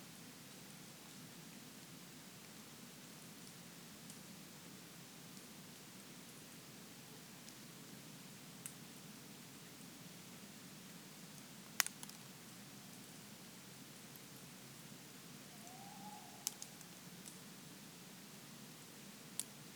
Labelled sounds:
Tawny Owl (Strix aluco)
- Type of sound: song